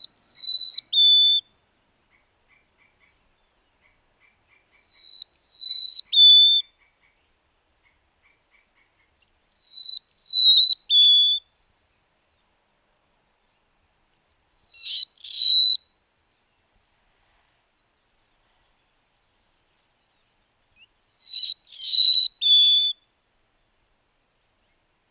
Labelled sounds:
Buff-breasted Mountain Tanager (Dubusia taeniata)
- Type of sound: song